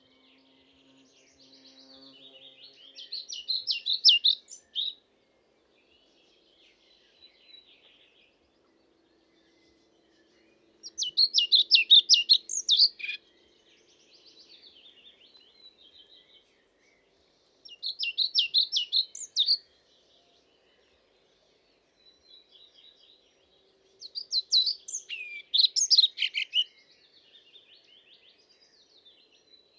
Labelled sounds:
European Pied Flycatcher (Ficedula hypoleuca)
- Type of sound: song
- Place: Äskatorp, Kungsbacka Municipality, Hallands län, Sweden
- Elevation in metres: 10
- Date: 2022-05-17 18:00